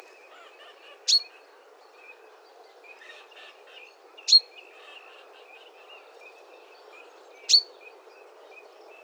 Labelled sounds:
Common Chaffinch (Fringilla coelebs)
- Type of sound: call
- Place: Observatoire 1 - Sainte-Marie-du-Mont, Manche, Normandie, France
- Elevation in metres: 0
- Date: 2024-03-06 09:10